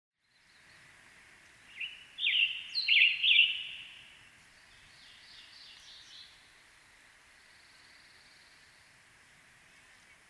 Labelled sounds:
Western Tanager (Piranga ludoviciana)
- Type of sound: song
- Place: Libby Dam area, Libby, Montana, United States
- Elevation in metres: 1000
- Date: 2011-06-03 11:51